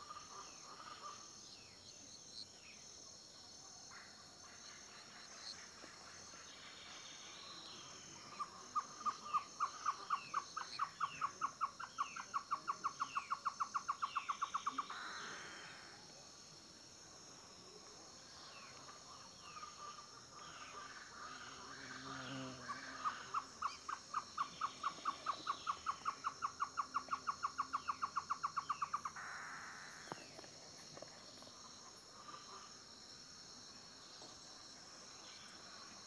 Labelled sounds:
Great Antshrike (Taraba major)
- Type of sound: song